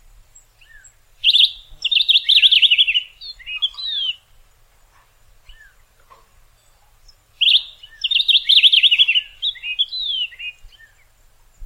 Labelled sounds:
Sombre Greenbul (Andropadus importunus)
- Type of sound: call
- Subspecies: hypoxanthus
- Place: Cheringoma, Sofala, Mozambique
- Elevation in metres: 280
- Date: 2014-12-13 15:00